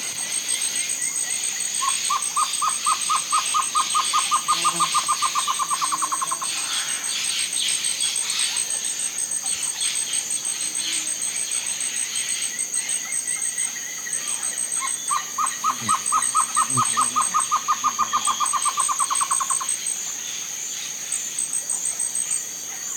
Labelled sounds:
Great Antshrike (Taraba major)
- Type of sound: song